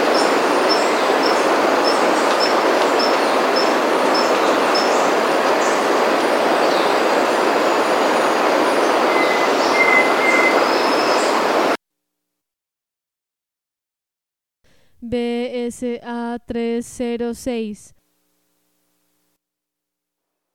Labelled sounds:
White-bellied Antpitta (Grallaria hypoleuca)